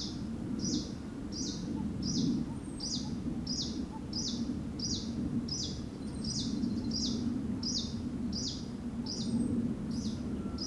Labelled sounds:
Greenish Warbler (Phylloscopus trochiloides)
- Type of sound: call